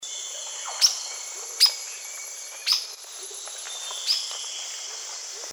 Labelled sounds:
Black-tailed Leaftosser (Sclerurus caudacutus)
- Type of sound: call
- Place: Sacha Lodge, Sucumbios, Ecuador
- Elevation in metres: 250
- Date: 2009-02-22 06:25
- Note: Response to playback from one of the two birds (from XC94833), seen, in understory of humid transitional forest